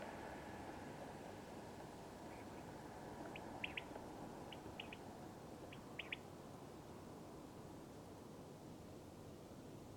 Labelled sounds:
Common Quail (Coturnix coturnix)
- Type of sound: nocturnal flight call
- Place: Moeskroen, Henegouwen, Waals Gewest, Belgium
- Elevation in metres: 30
- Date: 2020-05-31 01:22